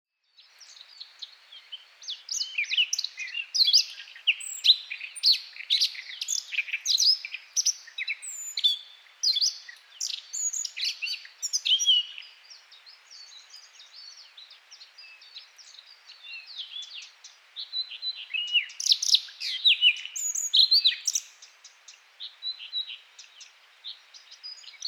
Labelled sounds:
Siberian Rubythroat (Calliope calliope)
- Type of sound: song
- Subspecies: calliope
- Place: Belaya Uba, Ridder, Kazakhstan
- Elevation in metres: 750
- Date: 2013-06-30 08:30